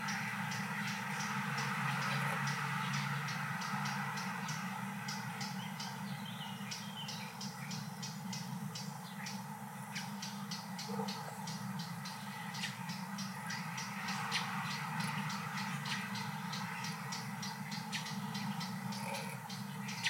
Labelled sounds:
Eurasian Tree Sparrow (Passer montanus)
- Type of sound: alarm call, call
- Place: Bobingen / Schwettinger -in Bayern, Germany
- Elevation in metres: 516
- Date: 2021-07-27